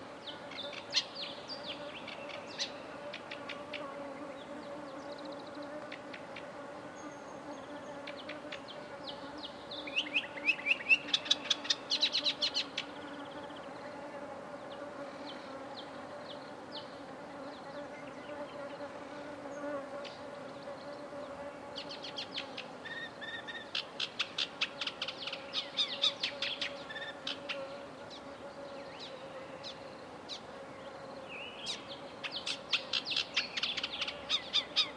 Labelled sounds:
African Reed Warbler (Acrocephalus baeticatus)
- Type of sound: song